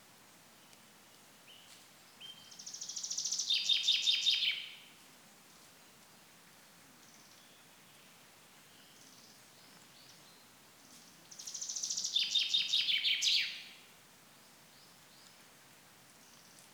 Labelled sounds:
Common Chaffinch (Fringilla coelebs)